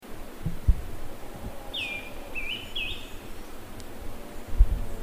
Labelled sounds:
Greenish Schiffornis (Schiffornis virescens)
- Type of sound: song
- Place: Sarapuí, São Paulo, Brazil
- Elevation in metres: 700
- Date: 2011-07-05 07:00